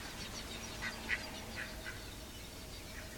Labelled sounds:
Gadwall (Mareca strepera)
- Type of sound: nocturnal flight call
- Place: Hasselt, Zwartewaterland, Overijssel, Netherlands
- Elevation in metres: 0
- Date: 2020-04-11 04:00